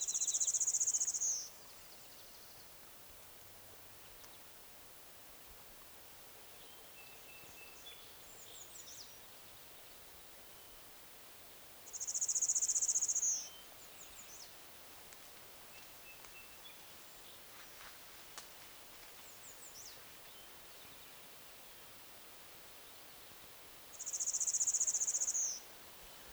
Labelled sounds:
Golden-winged Warbler (Vermivora chrysoptera)
- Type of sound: song